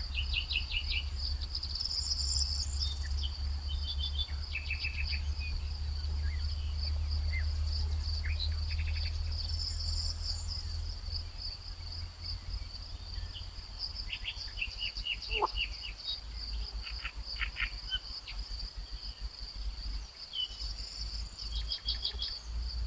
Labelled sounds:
Great Reed Warbler (Acrocephalus arundinaceus)
- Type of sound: song